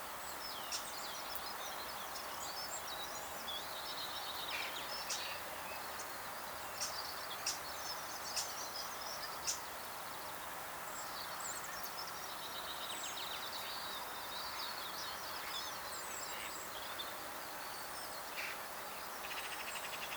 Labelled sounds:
Common Starling (Sturnus vulgaris)